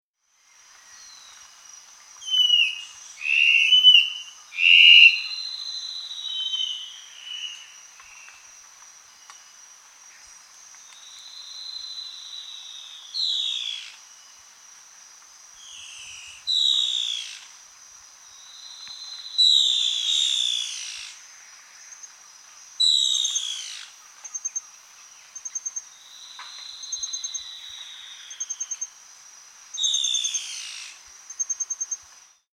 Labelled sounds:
Black-spotted Bare-eye (Phlegopsis nigromaculata)
- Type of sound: call, song
- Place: ACTS Explornapo, Loreto, Peru
- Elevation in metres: 120
- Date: 2010-07-23 6:45